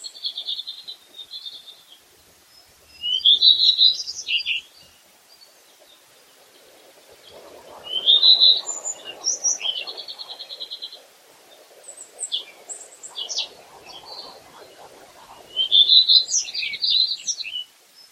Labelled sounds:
Common Redstart (Phoenicurus phoenicurus)
- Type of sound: song